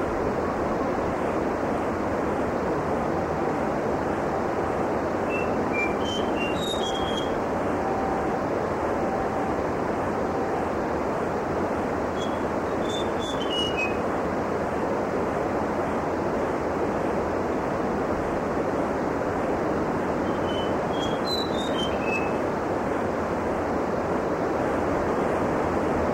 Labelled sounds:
Lesser Ground Robin (Amalocichla incerta)
- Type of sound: song